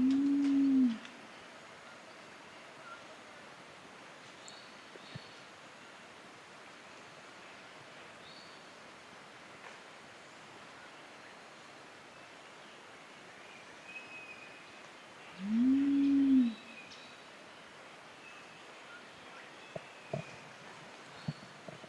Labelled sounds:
Green Imperial Pigeon (Ducula aenea)
- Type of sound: call